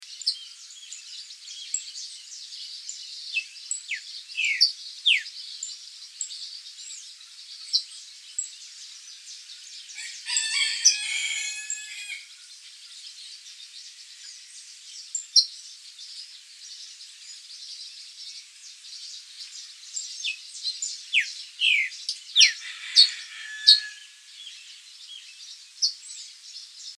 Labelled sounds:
Streaked Saltator (Saltator striatipectus)
- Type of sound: call
- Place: Finca Ecoturística San Javier, vereda Chucuni, Ibagué, Tolima, Colombia
- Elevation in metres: 700
- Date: 2021-07-16 10:39